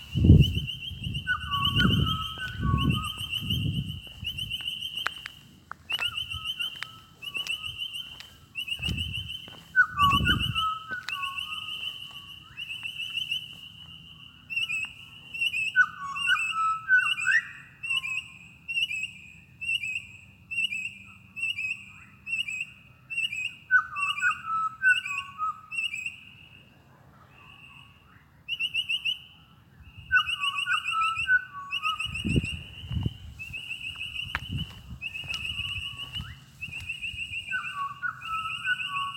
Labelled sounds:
Pied Butcherbird (Cracticus nigrogularis)
- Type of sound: call